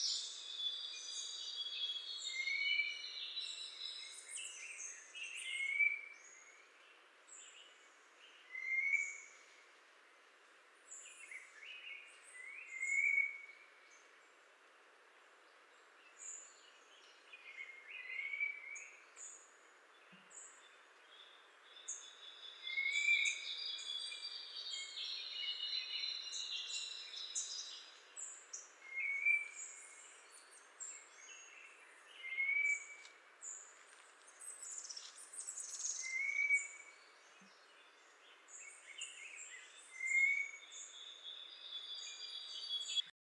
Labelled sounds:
Ruddy-capped Nightingale-Thrush (Catharus frantzii)
- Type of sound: call